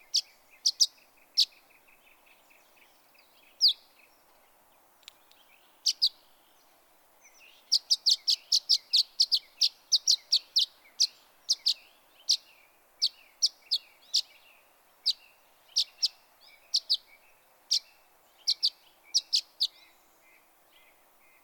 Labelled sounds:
Violet-green Swallow (Tachycineta thalassina)
- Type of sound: call